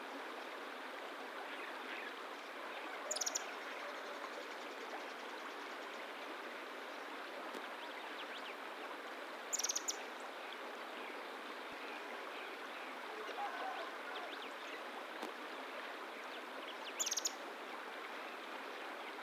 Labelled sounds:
White-bellied Tyrannulet (Serpophaga munda)
- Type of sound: call, song
- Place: Entre Rios (near Soledad), Burnet O'Connor, Departamento de Tarija, Bolivia
- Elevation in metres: 1200
- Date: 2021-07-09 08:22